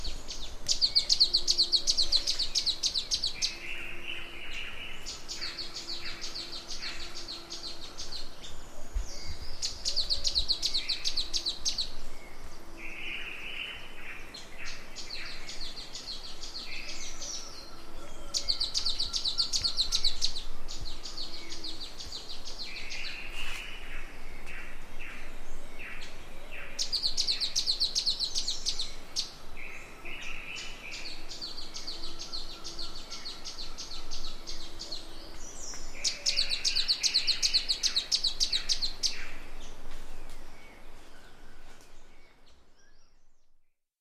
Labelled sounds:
Streak-capped Antwren (Terenura maculata)
- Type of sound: call
- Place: Reserva Ecológica de Guapi Açu (REGUA), RJ, Brazil
- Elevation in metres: 500
- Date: 2015-10-24 08:00